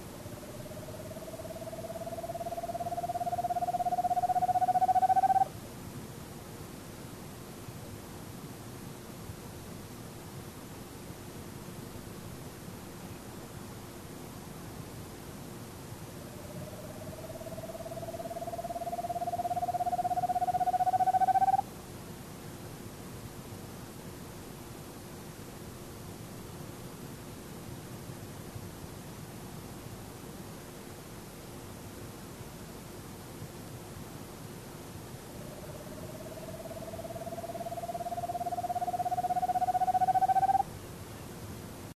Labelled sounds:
Undulated Antpitta (Grallaria squamigera)
- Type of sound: song